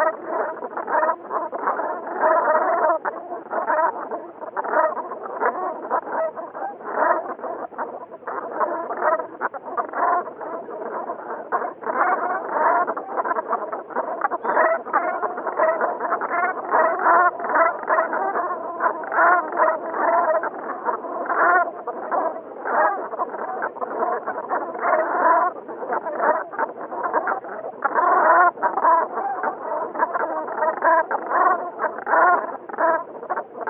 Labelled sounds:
Brant Goose (Branta bernicla)